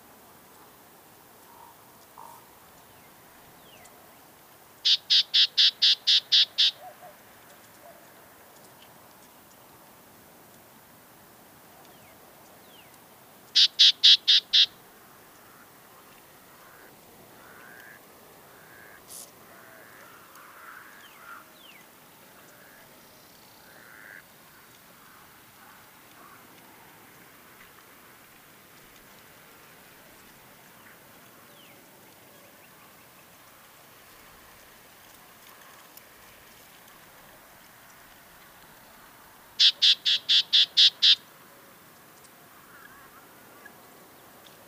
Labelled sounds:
Black-tailed Gnatcatcher (Polioptila melanura)
- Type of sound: song